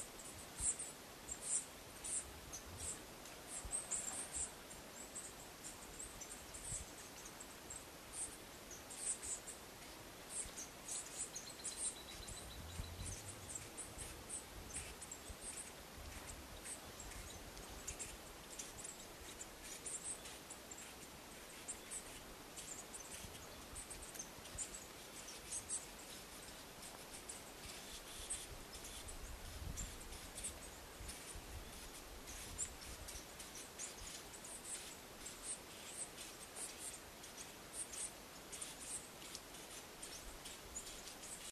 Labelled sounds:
Black-headed Hemispingus (Pseudospingus verticalis)